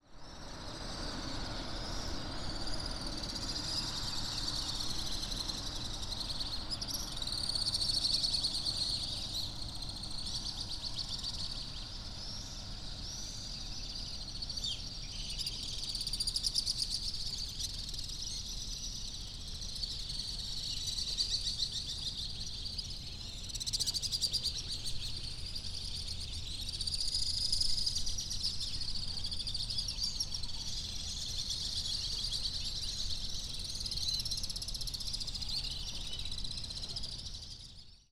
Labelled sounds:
Alpine Swift (Tachymarptis melba)
- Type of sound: call, flight call
- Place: Corfu City, Corfu, Greece
- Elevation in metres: 10
- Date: 2023-07-13 06:15
- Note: Several hundred screaming birds flying around old harbour of Corfu; filters used: fade-in, fade-out